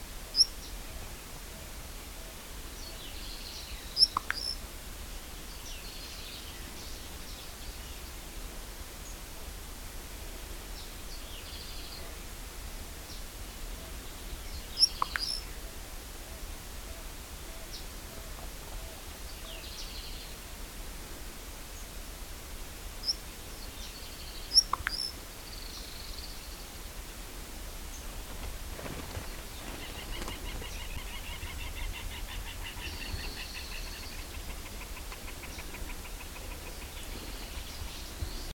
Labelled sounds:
White-winged Black Tyrant (Knipolegus aterrimus)